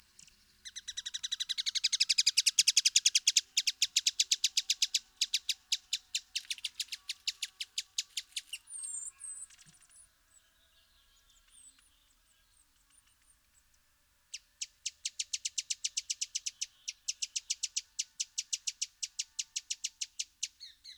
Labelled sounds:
Rufous-crowned Sparrow (Aimophila ruficeps)
- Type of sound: call
- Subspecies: australis
- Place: Santa María Atzompa, Santa María Atzompa, Oaxaca, Mexico
- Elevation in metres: 1700
- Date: 2020-12-24 07:30